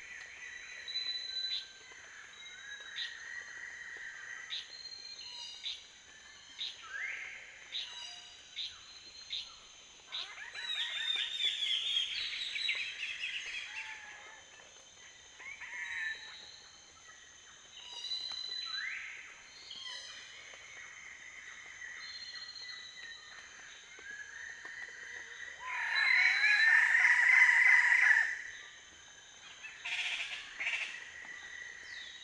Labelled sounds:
Standardwing (Semioptera wallacii)
- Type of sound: song